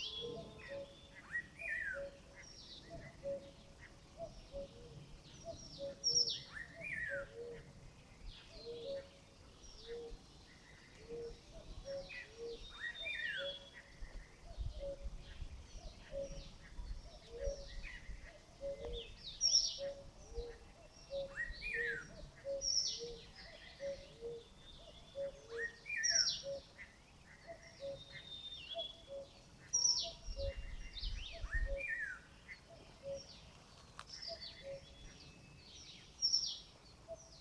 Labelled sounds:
Grey-sided Laughingthrush (Pterorhinus caerulatus)